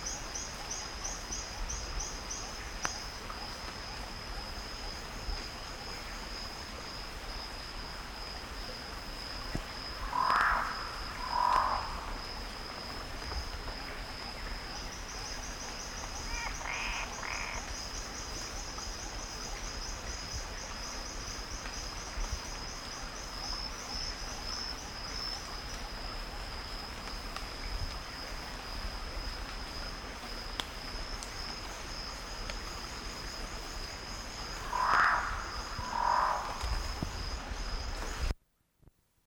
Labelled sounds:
Growling Riflebird (Ptiloris intercedens)
- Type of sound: song